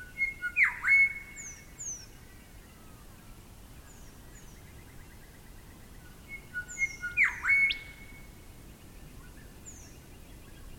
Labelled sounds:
Grey Shrikethrush (Colluricincla harmonica)